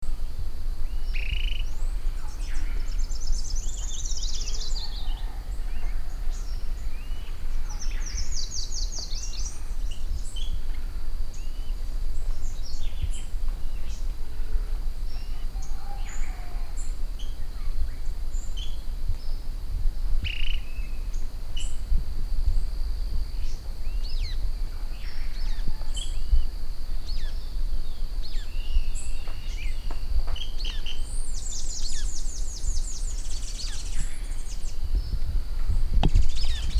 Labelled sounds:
Yellow Tyrannulet (Capsiempis flaveola)
- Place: Distrito Metropolitano de Quito, Pichincha, Parroquia Nanegalito, Nueva Granada, Hacienda Los Yumbos, Ecuador
- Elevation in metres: 1600
- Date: 2020-06-10 07:07